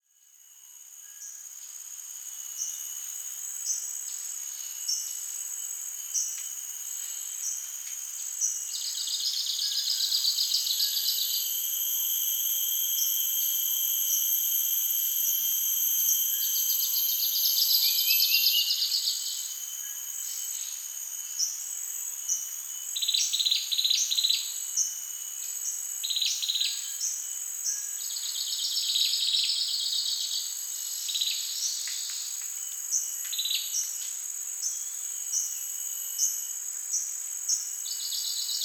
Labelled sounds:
Arctic Warbler (Phylloscopus borealis)
- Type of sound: song
- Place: Rifle Range Link, CCNR, Singapore
- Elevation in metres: 60
- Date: 2021-04-26 08:00